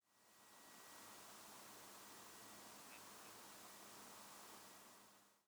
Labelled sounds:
Gadwall (Mareca strepera)
- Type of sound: nocturnal flight call
- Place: Sukaity, Karmana tumani, Navoiy viloyati, Uzbekistan
- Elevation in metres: 320
- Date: 2021-02-28 00:05
- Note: Recorded with Olympus LS-P4 and Primo EM-172 microphones Filters used : High-pass filter 2000 Hz -12dB, Fade in, Fade out, Amplify +12dB